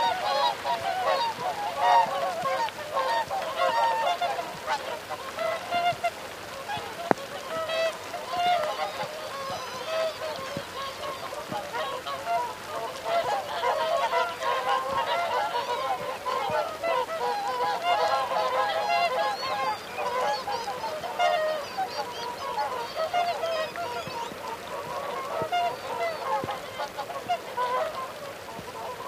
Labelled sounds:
Whooper Swan (Cygnus cygnus)
- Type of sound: call